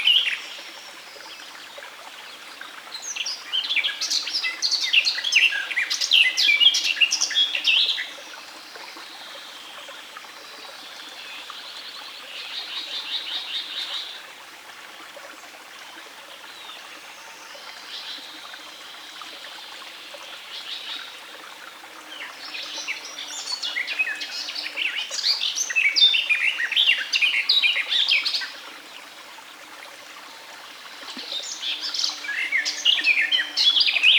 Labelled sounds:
Garden Warbler (Sylvia borin)
- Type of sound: song